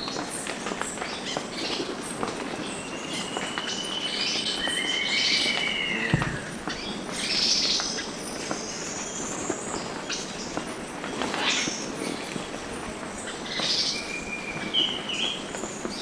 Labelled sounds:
Olive-green Tanager (Orthogonys chloricterus)
- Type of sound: call